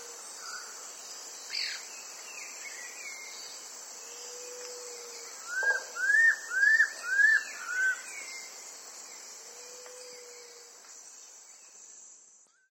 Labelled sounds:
Fasciated Antshrike (Cymbilaimus lineatus)
- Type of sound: song